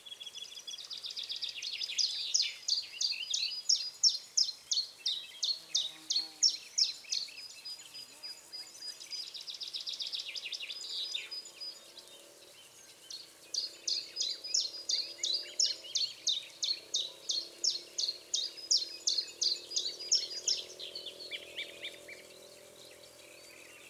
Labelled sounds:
Common Chiffchaff (Phylloscopus collybita)
- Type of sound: song